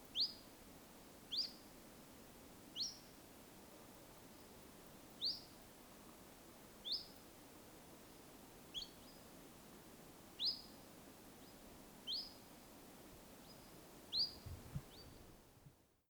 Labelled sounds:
Common Chiffchaff (Phylloscopus collybita)
- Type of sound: call